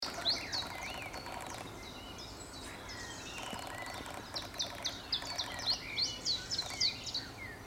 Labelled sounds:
Iberian Chiffchaff (Phylloscopus ibericus)
- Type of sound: song
- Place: Knokke-Heist, West-Vlaanderen, Vlaanderen, Belgium
- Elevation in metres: 10
- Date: 2019-03-30 08:00